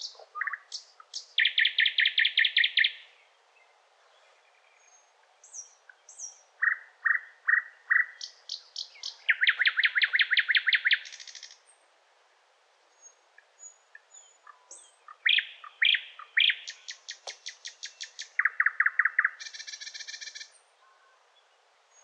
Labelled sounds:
Thrush Nightingale (Luscinia luscinia)
- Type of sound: song